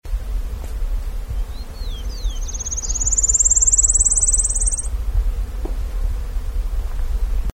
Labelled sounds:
Brown-capped Whitestart (Myioborus brunniceps)
- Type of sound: song
- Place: Catamarca: Chamorro, Argentina
- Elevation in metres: 1650
- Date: 2022-11-28 08:05